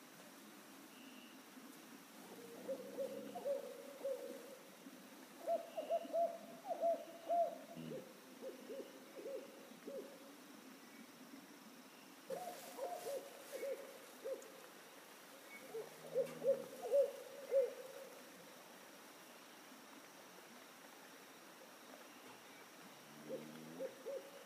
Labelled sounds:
Fulvous Owl (Strix fulvescens)